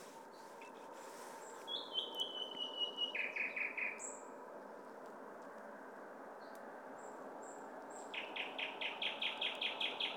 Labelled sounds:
Common Nightingale (Luscinia megarhynchos)
- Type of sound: song